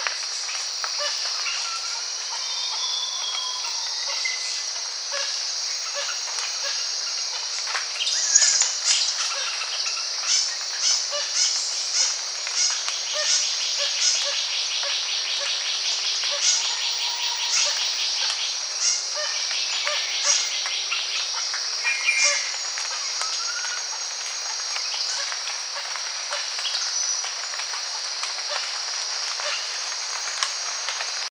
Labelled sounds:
Samar Hornbill (Penelopides samarensis)
- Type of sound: call